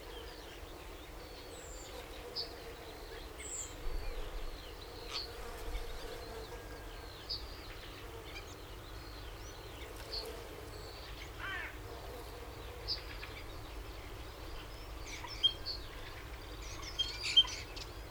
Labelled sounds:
Common Starling (Sturnus vulgaris)
- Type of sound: song